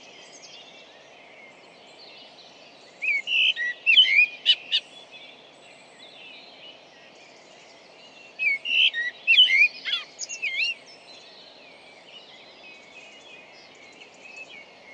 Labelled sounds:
Common Blackbird (Turdus merula)
- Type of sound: song